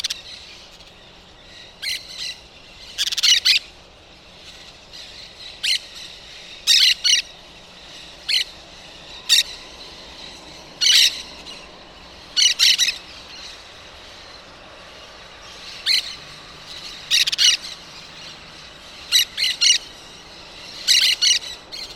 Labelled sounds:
Yellow-chevroned Parakeet (Brotogeris chiriri)
- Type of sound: call